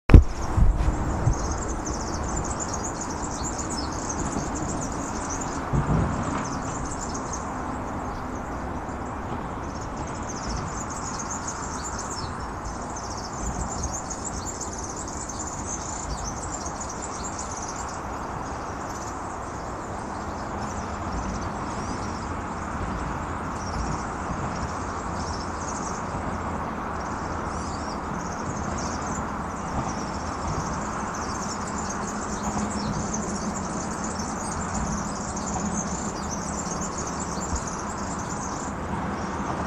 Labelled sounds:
European Serin (Serinus serinus)
- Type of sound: song
- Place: parque del alamillo, sevilla, andalucía, Spain
- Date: 2014-11-18